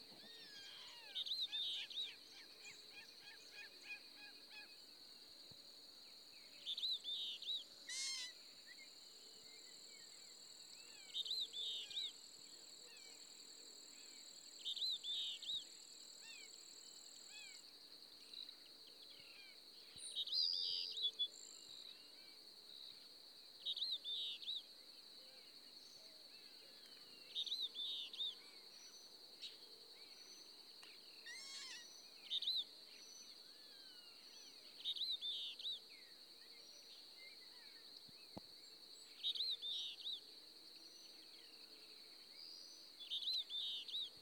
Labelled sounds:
Yellow-bellied Elaenia (Elaenia flavogaster)
- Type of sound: song
- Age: adult
- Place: Reserva Natural Rincón de Santa María. Ituzaingó, Corrientes, Argentina
- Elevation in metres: 90
- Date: 2021-01-18 06:08
- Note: Grabación tomada en un matorral de la Reserva Natural Rincón de Santa María, grabación original sin modificaciones